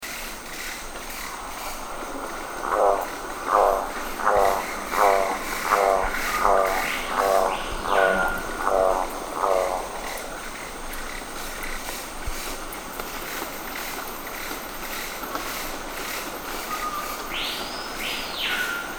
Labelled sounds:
Golden-collared Toucanet (Selenidera reinwardtii)
- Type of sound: canto
- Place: Mutum - Transecto 7 - ME, Porto Velho-RO, Rondônia, Brazil
- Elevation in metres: 240
- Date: 2015-10-26 09:20